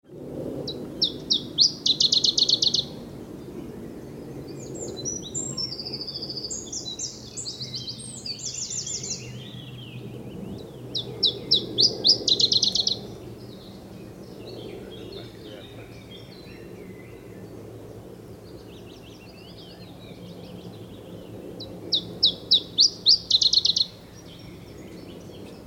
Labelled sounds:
Iberian Chiffchaff (Phylloscopus ibericus)
- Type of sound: song
- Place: South Kirkby, West Yorkshire, England, United Kingdom
- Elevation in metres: 40
- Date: 2019-04-29 09:30